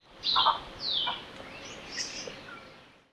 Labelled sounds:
Blue-bearded Bee-eater (Nyctyornis athertoni)
- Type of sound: call
- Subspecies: athertoni
- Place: Nam Pien Yorla Pa, Phou Khao Khouay NP, Vientiane Prefecture, Laos
- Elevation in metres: 460
- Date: 2024-02-18 06:45
- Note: Brief call by one of two birds